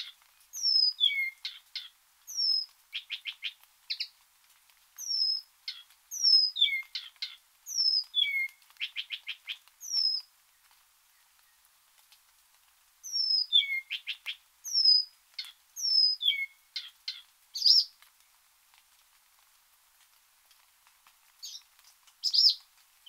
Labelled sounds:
Blyth's Reed Warbler (Acrocephalus dumetorum)